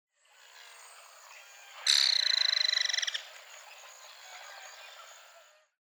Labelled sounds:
Belted Kingfisher (Megaceryle alcyon)
- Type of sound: call
- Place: Orlando Wetlands, Christmas, Orange County, Florida, United States
- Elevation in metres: 0
- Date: 2013-11-10 08:38